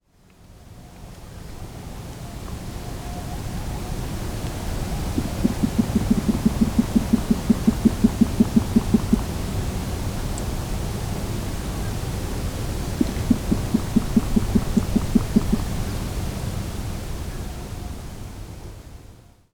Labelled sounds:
Plumbeous Rail (Pardirallus sanguinolentus)
- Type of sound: call
- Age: adult
- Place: Tranque La Cadellada, Batuco, Región Metropolitana, Chile
- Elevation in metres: 480
- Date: 2023-06-25 08:30
- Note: ZOOM0011 - Piden Low Calls 1.wav